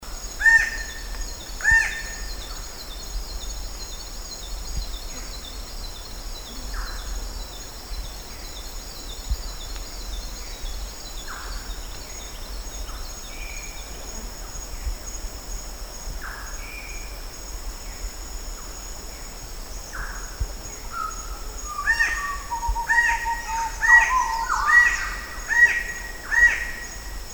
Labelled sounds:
Red Bird-of-paradise (Paradisaea rubra)
- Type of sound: call
- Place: near Wailebed, Batanta Island, Papua Barat, Indonesia
- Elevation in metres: 50
- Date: 2008-08-25